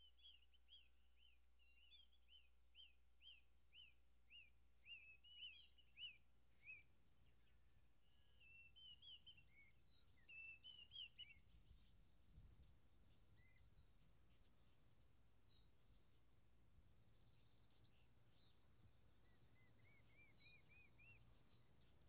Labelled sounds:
Diederik Cuckoo (Chrysococcyx caprius)
- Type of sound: song